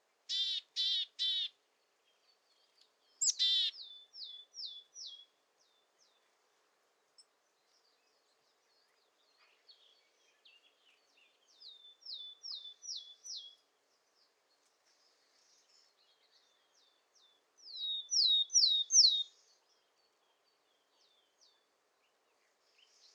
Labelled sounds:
Willow Tit (Poecile montanus)
- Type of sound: call